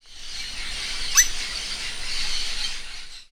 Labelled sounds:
Giant Cowbird (Molothrus oryzivorus)
- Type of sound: call
- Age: adult
- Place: Porto Cercado, Mato Grosso, Brasil, Brazil
- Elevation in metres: 120
- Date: 2019-11-11 13:30
- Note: ZOOM0030_Tr1 - Giant Cowbird - Call.WAV